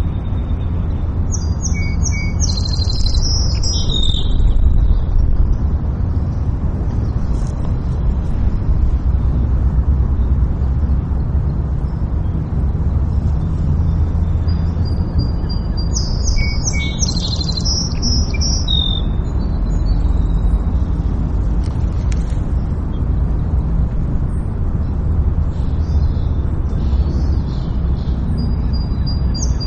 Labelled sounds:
Song Sparrow (Melospiza melodia)
- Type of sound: song